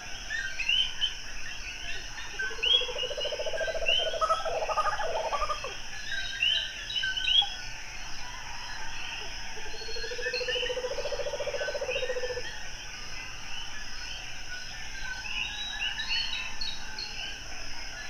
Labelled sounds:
Puerto Rican Owl (Gymnasio nudipes)
- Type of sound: song